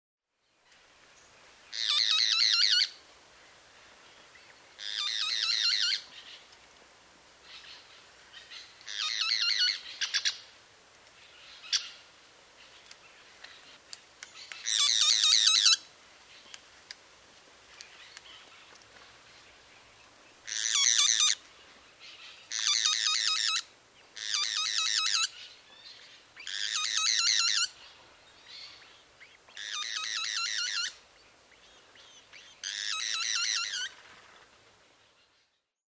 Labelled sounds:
Boat-billed Flycatcher (Megarynchus pitangua)
- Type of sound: call
- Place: Ecoparque Los Besotes, Valledupar, Cesar, Colombia
- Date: 2021-11-13 08:30